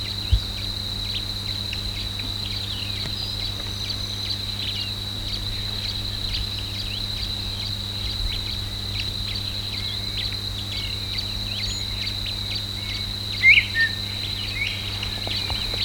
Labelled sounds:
Huayco Tinamou (Rhynchotus maculicollis)
- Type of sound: song